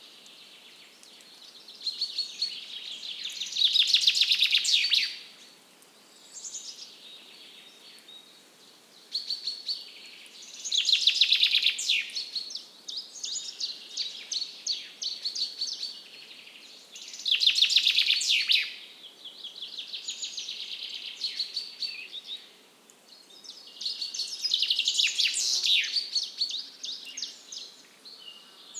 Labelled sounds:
Common Chaffinch (Fringilla coelebs)
- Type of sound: song